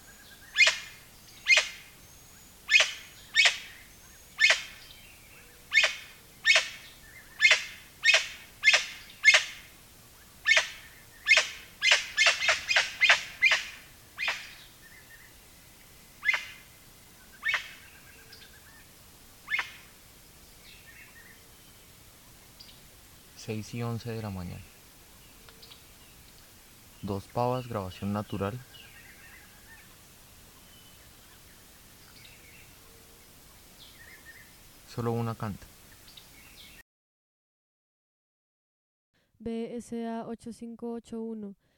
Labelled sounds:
Colombian Chachalaca (Ortalis columbiana)
- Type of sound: call